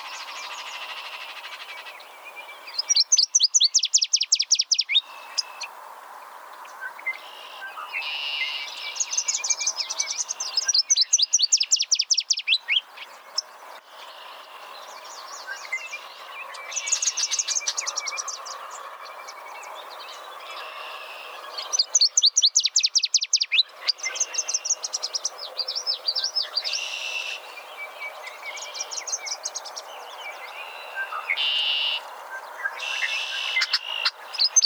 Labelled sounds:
Northern Waterthrush (Parkesia noveboracensis)
- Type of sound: song